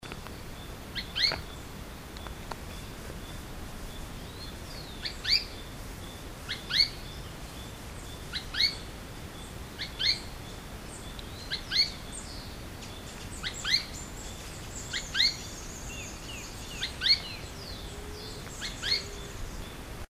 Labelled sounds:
Azara's Spinetail (Synallaxis azarae)
- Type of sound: song
- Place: SFF Otun-Quimbaya, Risaralda, Colombia
- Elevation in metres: 1880
- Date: 2014-02-11 09:30